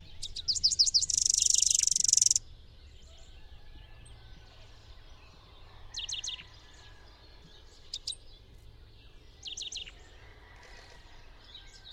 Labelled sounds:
Rufous-capped Warbler (Basileuterus rufifrons)
- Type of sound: song
- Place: Campo de Golf - Malinalco - Estado de México - México, Mexico
- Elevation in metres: 2100
- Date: 2016-05-29 07:30